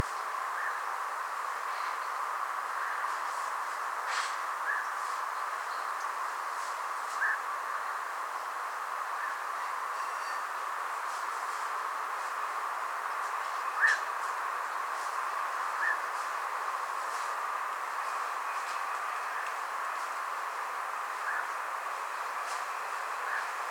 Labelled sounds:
Black-crowned Night Heron (Nycticorax nycticorax)
- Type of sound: flight call
- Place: Maarn, Utrechtse Heuvelrug, Utrecht, Netherlands
- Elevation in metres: 10
- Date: 2018-05-23 22:30
- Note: recorder runs all night to record calls of nocturnal migrants